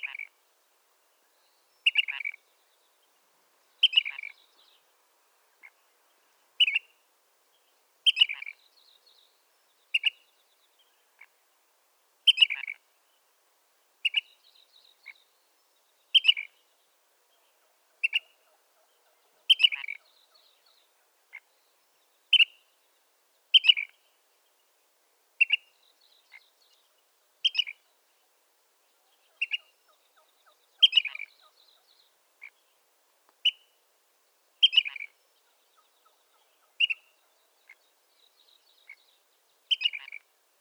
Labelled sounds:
Ash-throated Flycatcher (Myiarchus cinerascens)
- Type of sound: dawn song